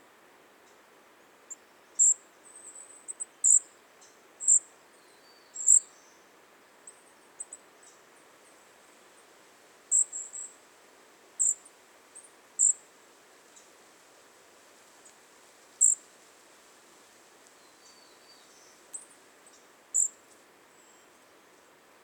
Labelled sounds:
Golden-crowned Kinglet (Regulus satrapa)
- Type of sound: call